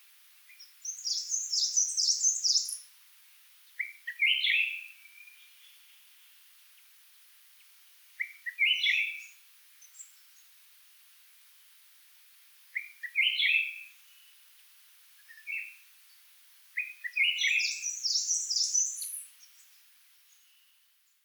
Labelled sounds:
Blyth's Leaf Warbler (Phylloscopus reguloides)
- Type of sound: song
- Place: Phou Phamarn Rock View Point, Phou Hin Poun NPA, Khammouane, Laos
- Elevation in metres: 480
- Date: 2022-02-28 06:30
- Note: Not seen and not 100% certain; ID based on this sound recording